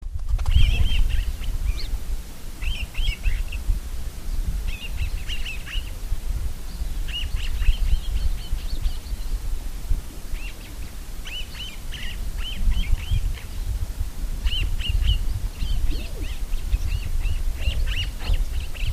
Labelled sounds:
Pied Starling (Lamprotornis bicolor)
- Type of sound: call
- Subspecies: bicolor
- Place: Brakrivier, Southern Cape, South Africa
- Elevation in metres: 495
- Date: 2011-06-04
- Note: This species is known as Spreo bicolor in Southern Africa